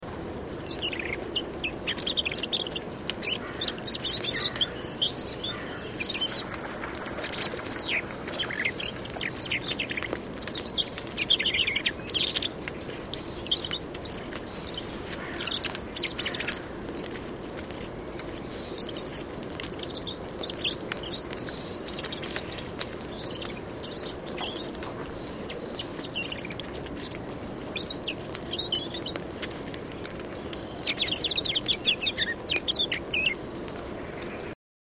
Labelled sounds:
European Robin (Erithacus rubecula)
- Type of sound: song
- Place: Meyzieu, Rhône, Auvergne-Rhône-Alpes, France
- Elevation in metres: 190
- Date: 2018-02-14 10:00